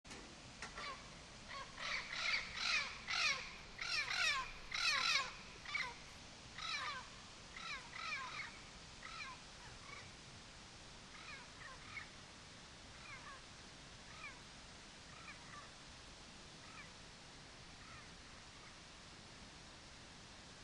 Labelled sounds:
Turquoise-fronted Amazon (Amazona aestiva)
- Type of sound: flight call
- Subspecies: xanthopteryx
- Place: Refugio Los Volcanes, Santa Cruz, Bolivia
- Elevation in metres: 1100
- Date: 2016-09-06 17:30
- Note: A couple of parrots take off from their perch and fly off calling into the distance